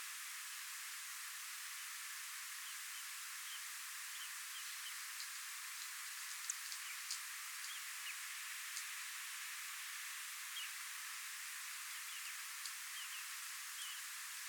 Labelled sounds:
Little Ringed Plover (Charadrius dubius)
- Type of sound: flight call
- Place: Maarn, Utrechtse Heuvelrug, Utrecht, Netherlands
- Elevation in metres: 10
- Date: 2018-10-17 23:00